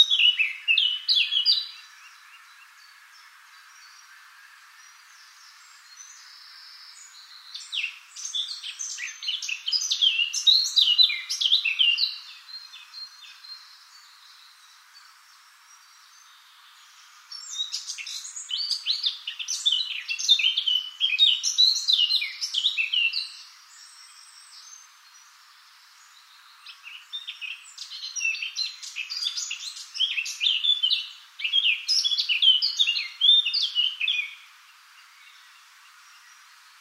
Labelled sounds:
Eurasian Blackcap (Sylvia atricapilla)
- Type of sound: song